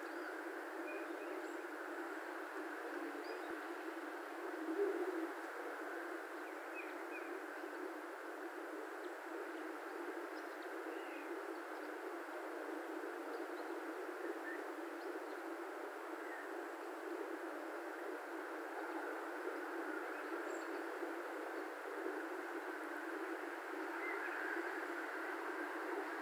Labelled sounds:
Common Blackbird (Turdus merula)